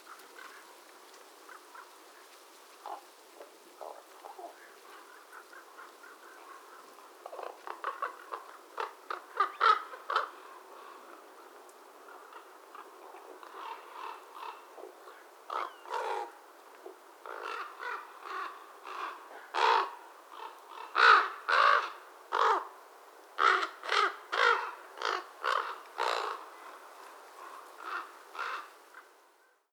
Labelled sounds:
Northern Raven (Corvus corax)